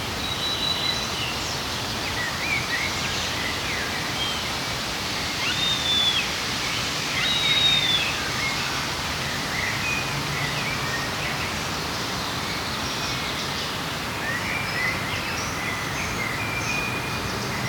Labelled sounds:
Northern Goshawk (Accipiter gentilis)